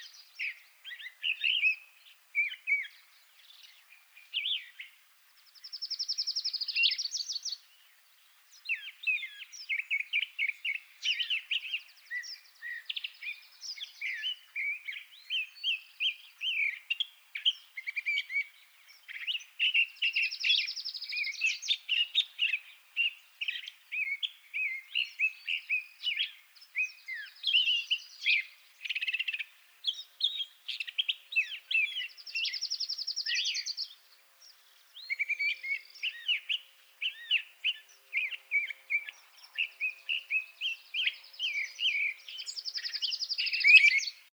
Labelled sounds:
Crissal Thrasher (Toxostoma crissale)
- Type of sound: song